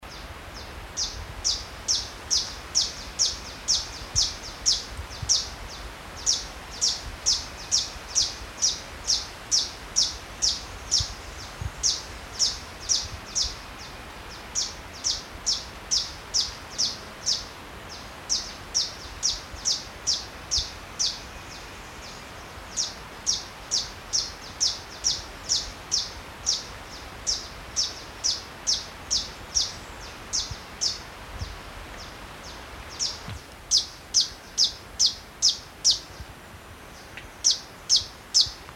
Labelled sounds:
Brown Violetear (Colibri delphinae)
- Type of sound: song
- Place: Zamora-Chinchipe: Filo de Chumbiriatza, tepui 4.5 km SW Las Orchideas, above "Cabañas Yankuam", Nangaritza Valley, Ecuador
- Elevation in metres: 1550
- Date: 2007-04-10 06:30
- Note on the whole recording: 2 birds. Seen poorly. Humid forest